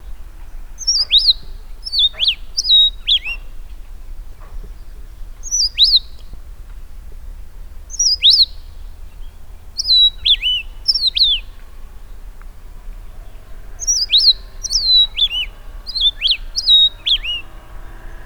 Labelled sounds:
Madagascar Wagtail (Motacilla flaviventris)
- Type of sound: song
- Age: adult
- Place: Andasoa, Diana, Antsiranana Province, Madagascar
- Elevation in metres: 10
- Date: 2020-05-22 06:30